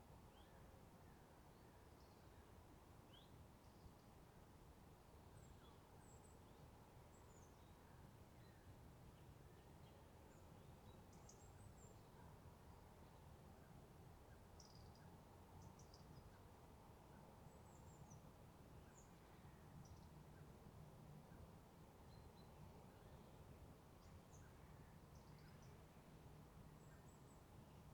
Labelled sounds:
Common Chiffchaff (Phylloscopus collybita)